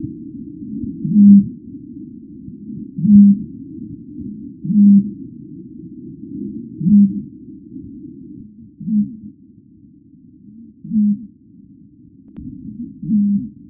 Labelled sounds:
Eurasian Bittern (Botaurus stellaris)
- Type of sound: song
- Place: Vauvert, Gard, Occitanie, France
- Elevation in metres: 0
- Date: 2017-03-08 06:30